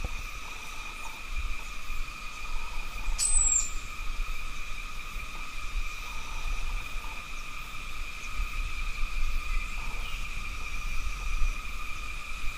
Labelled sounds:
Scale-feathered Malkoha (Dasylophus cumingi)
- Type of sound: call
- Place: Mts. Banahaw-San Cristobal Protected Landscape (near Liliw), Laguna, Calabarzon, Philippines
- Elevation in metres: 900
- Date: 2014-07-11 13:30